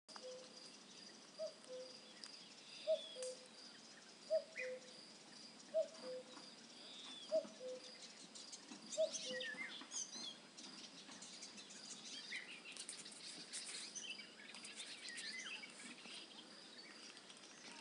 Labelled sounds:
Common Cuckoo (Cuculus canorus)
- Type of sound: song
- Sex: male
- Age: adult
- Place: Edremit, Van, Turkey
- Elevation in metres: 1700
- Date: 2021-05-23 12:00